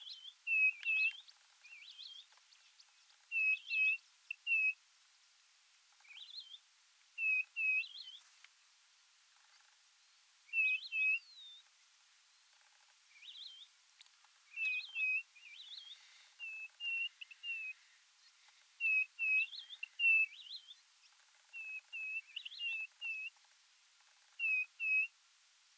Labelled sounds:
Rufous-naped Lark (Mirafra africana)
- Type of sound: song
- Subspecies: athi
- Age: adult
- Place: Near Mokoyeti River, Nairobi National Park, Nairobi County, Kenya
- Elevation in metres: 1700
- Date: 2020-06-12 10:14
- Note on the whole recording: Singing on roadside bank in savannah. Second bird responds a short distance away. Recording extracted from camera video. High pass filters applied to reduce camera noise using Audacity